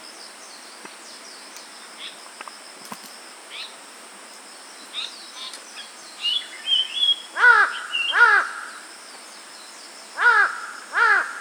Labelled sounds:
Large-billed Crow (Corvus macrorhynchos)
- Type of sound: call